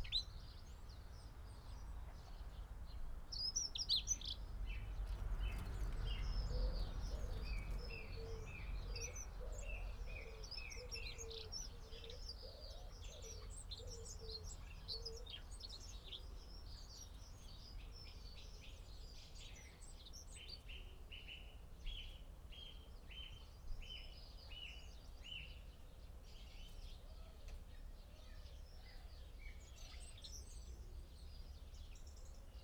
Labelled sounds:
Dunnock (Prunella modularis)
- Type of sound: song